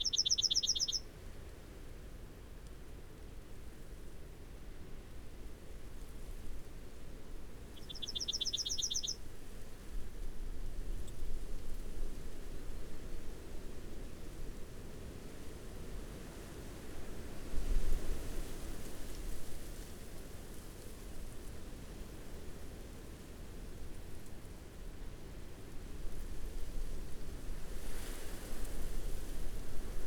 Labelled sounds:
Yellowhammer (Emberiza citrinella)
- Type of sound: song
- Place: Ryedale District (near West Lutton), North Yorkshire, England, United Kingdom
- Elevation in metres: 90
- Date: 2017-08-18 06:51